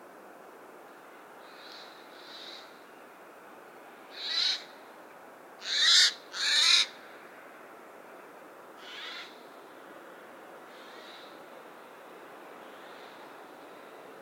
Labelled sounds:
Eurasian Jay (Garrulus glandarius)
- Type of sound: flight call
- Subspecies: glandarius
- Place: IJsselstein, IJsselstein, Utrecht, Netherlands
- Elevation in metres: 0
- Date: 2020-04-18 07:50